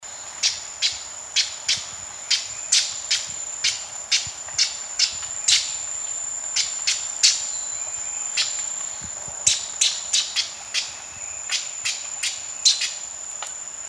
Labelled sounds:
Wedge-billed Woodcreeper (Glyphorynchus spirurus)
- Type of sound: call
- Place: Brazil Estrada do Neri, Parque Nacional do Viruá, Caracaraí, Roraima, Brazil
- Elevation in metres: 70
- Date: 2010-12-10 07:00